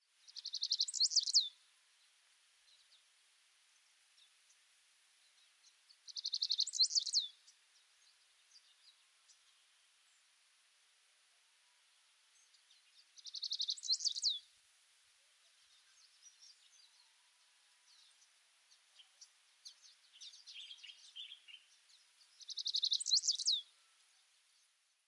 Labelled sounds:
Gosling's Bunting (Emberiza goslingi)
- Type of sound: song
- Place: Campement Kangaba, Koulikoro, Mali
- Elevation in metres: 400
- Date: 2016-01-10 08:30